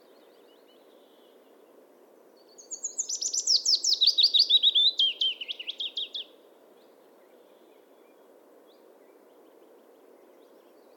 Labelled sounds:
Willow Warbler (Phylloscopus trochilus)
- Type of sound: song